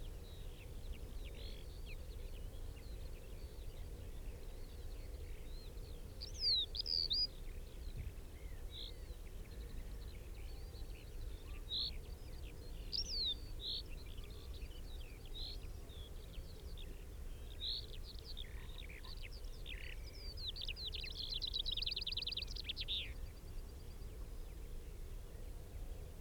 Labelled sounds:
Eurasian Skylark (Alauda arvensis)
- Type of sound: song